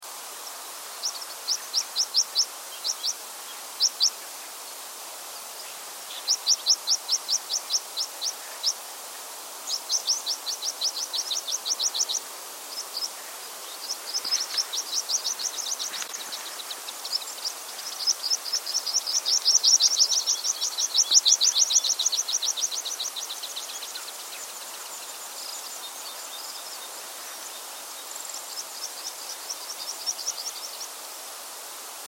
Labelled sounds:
Meadow Pipit (Anthus pratensis)
- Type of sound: song
- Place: island Schiermonnikoog, Netherlands
- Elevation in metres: 1
- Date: 2012-03-14